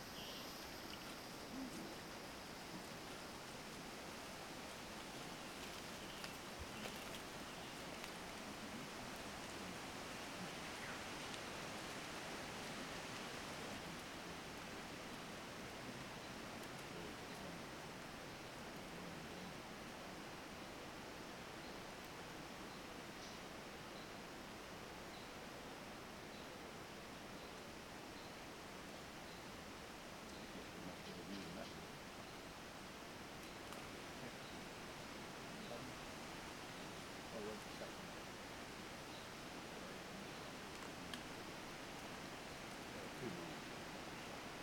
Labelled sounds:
Vanikoro Monarch (Mayrornis schistaceus)
- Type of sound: call